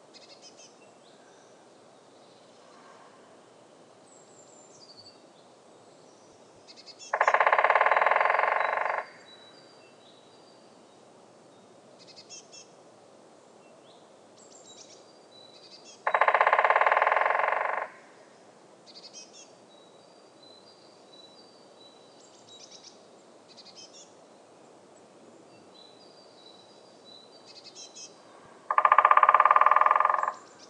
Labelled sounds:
White-backed Woodpecker (Dendrocopos leucotos)
- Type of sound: drumming